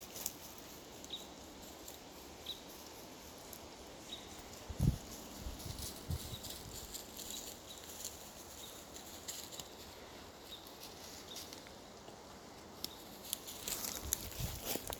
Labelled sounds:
Red Crossbill (Loxia curvirostra)
- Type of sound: call, song
- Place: Uppsala, Uppsala, Uppsala län, Sweden
- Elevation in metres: 50
- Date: 2018-07-09 11:00
- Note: Unknown crossbill. Parrot or red